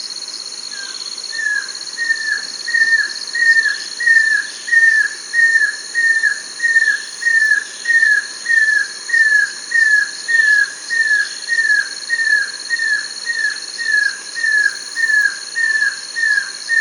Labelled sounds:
Black-throated Wren-Babbler (Turdinus atrigularis)
- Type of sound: song